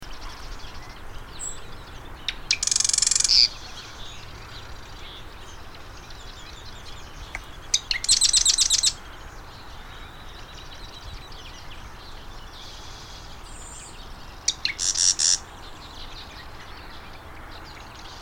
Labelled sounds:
Marsh Wren (Cistothorus palustris)
- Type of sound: song
- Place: Swan Lake, Victoria, Vancouver Island, BC, Canada
- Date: 2012-07-11 06:23